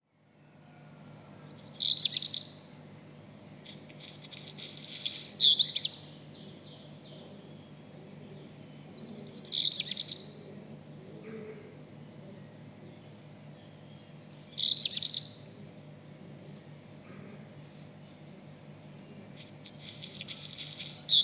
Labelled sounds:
Black Redstart (Phoenicurus ochruros)
- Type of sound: song
- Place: Cordes-sur-Ciel, Tarn, Occitanie, France
- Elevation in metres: 280
- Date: 2020-04-15 06:40